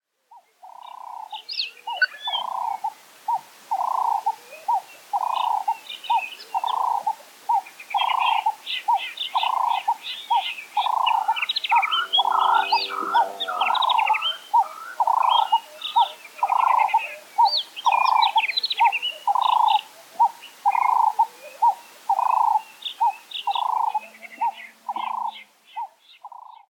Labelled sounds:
Ring-necked Dove (Streptopelia capicola)
- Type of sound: Cattle, call
- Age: adult
- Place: City of Matlosana (near Klerksdorp), Southern DC, North West, South Africa
- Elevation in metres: 1400
- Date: 2021-10-17 05:30
- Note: Calling from woody entrance to reserve